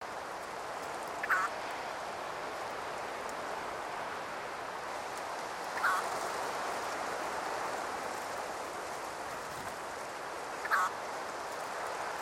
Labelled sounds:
Cape Verde Warbler (Acrocephalus brevipennis)
- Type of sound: call, song
- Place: Pedra Badejo, Santiago Island, Cape Verde
- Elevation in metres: 10
- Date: 2019-01-19 10:00